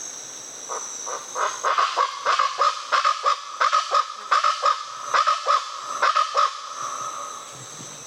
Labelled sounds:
Little Chachalaca (Ortalis motmot)
- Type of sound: song
- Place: Macouria, Route de Saut Leodate, French Guiana
- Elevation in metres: 50
- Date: 2022-11-06 09:30